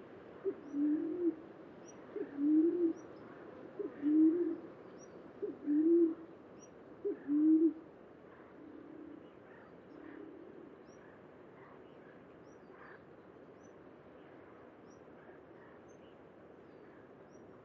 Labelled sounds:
Band-tailed Pigeon (Patagioenas fasciata)